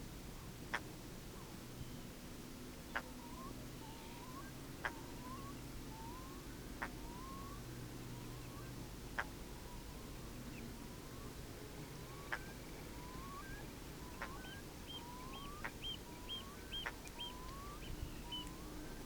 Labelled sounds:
Willow Ptarmigan (Lagopus lagopus)